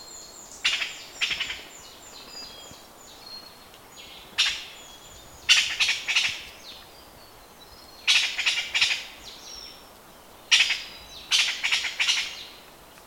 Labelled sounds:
Bay Woodpecker (Blythipicus pyrrhotis)
- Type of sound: call